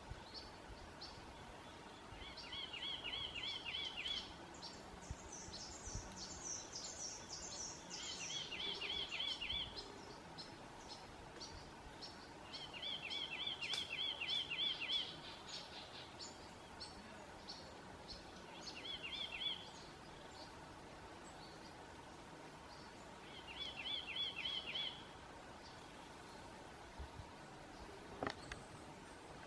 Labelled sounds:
Algerian Nuthatch (Sitta ledanti)